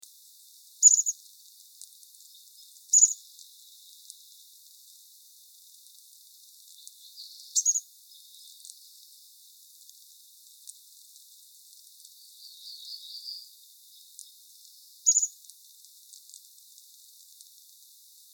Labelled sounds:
American Bushtit (Psaltriparus minimus)
- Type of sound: call
- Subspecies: plumbeus
- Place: Mancos, Montezuma Co., Colorado, United States
- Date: 2007-05-27 10:45